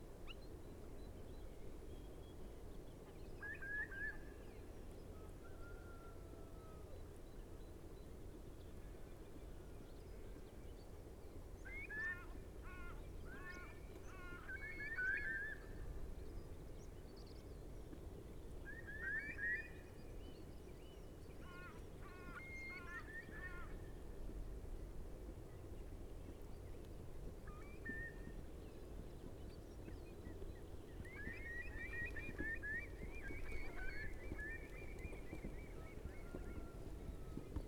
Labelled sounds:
Eurasian Curlew (Numenius arquata)